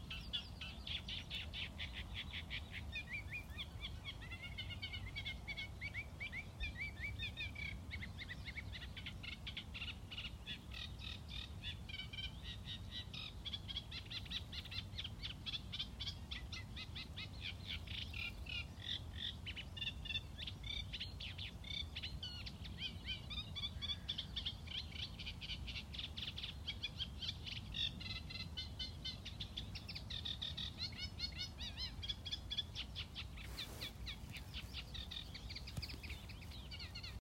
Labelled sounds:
Eurasian Reed Warbler (Acrocephalus scirpaceus)